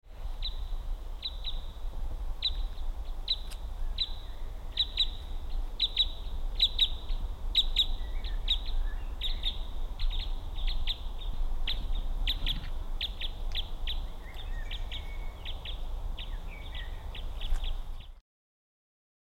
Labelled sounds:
Red Crossbill (Loxia curvirostra)
- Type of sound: flight call
- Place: Gmina Lipowiec Kościelny, mławski, mazowieckie, Poland
- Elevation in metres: 170
- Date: 2017-03-09 09:30
- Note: Type X. In coniferous forest